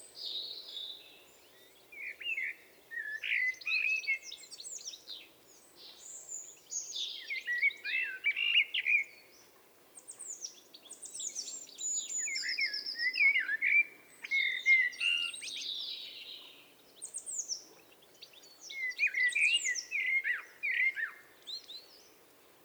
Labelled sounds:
Common Blackbird (Turdus merula)
- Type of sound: song